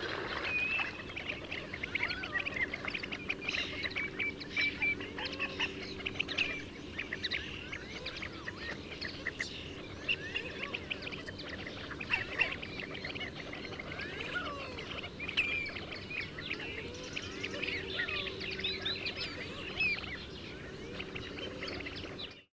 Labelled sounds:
Common Pochard (Aythya ferina)
- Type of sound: call